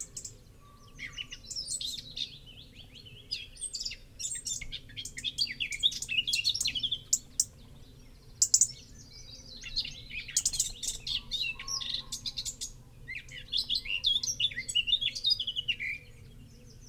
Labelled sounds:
Eurasian Blackcap (Sylvia atricapilla)
- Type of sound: song